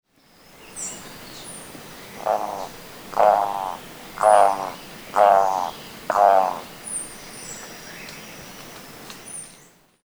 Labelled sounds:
Gould's Toucanet (Selenidera gouldii)
- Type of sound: canto
- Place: Parque das Trilhas, Guaramiranga-CE, Ceará, Brazil
- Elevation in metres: 895
- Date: 2017-05-30 07:55
- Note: remarks:Macho e fêmea adulto; habitat:Mata Úmida; recorder:Sony PCM-M10; microphone:Sennheiser ME-066; volume setting:6.; weather:Ensolarado